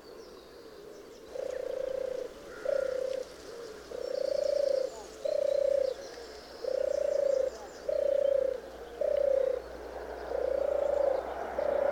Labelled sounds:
European Turtle Dove (Streptopelia turtur)
- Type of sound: song